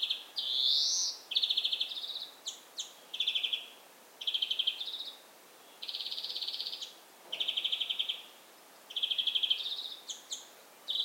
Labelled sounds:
European Greenfinch (Chloris chloris)
- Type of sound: song